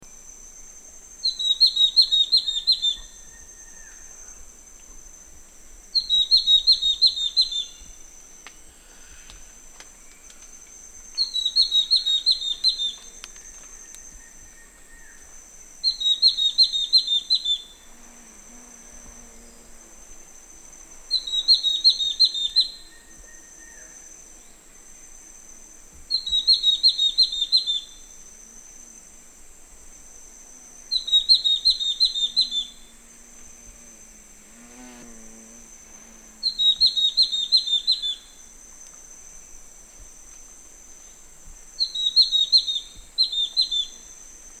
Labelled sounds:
Ferruginous-backed Antbird (Myrmoderus ferrugineus)
- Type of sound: song
- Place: Colniza, Mato Grosso, Brazil
- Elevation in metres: 100
- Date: 2016-07-06 08:00